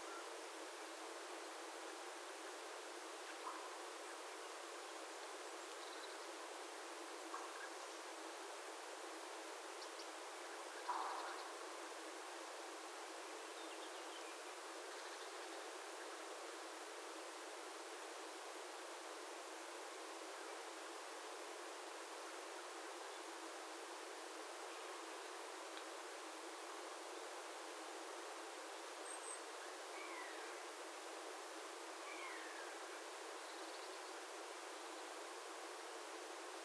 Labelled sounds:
Eurasian Jay (Garrulus glandarius)